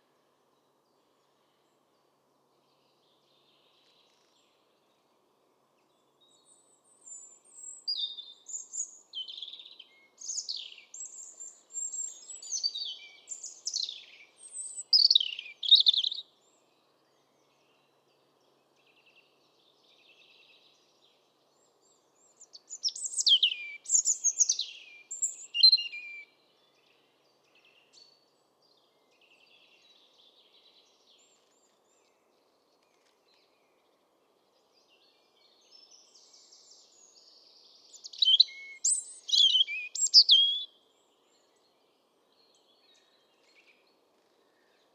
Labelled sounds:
European Robin (Erithacus rubecula)
- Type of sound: song